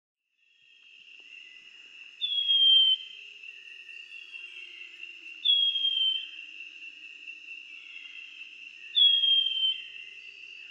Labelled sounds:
Collared Gnatwren (Microbates collaris)
- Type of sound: song
- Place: Mozeskreek area, W Suriname, Suriname
- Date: 2014-03-11 07:00